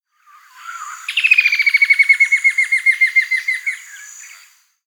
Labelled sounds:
Straight-billed Woodcreeper (Dendroplex picus)
- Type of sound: song
- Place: Finca La Bretaña, Vereda Guaracuara, San Luis de Palenque, Casanare, Colombia
- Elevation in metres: 190
- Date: 2012-07-14 08:30
- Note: Mata de monte..Reference:OHMJPLCB211